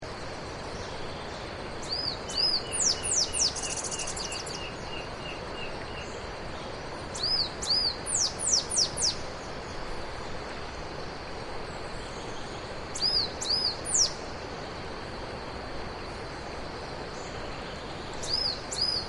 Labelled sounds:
Tricolored Brushfinch (Atlapetes tricolor)
- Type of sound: song
- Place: Mindo, Pichincha, Ecuador
- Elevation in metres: 1200
- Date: 2011-04-19 06:05
- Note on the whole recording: Bird not seen, but may have been in an open area of tall grass on a hillside backed up by forest extending into the hills outside of town (Mindo)